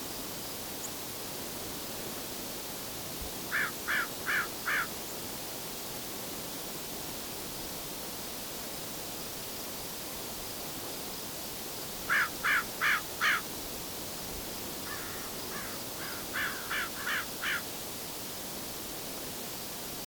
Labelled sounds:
American Crow (Corvus brachyrhynchos)
- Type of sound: call
- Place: Cut Bank, Glacier County, Montana, United States
- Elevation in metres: 1100
- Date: 2017-08-25 10:07
- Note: Amplified. High pass filter 6db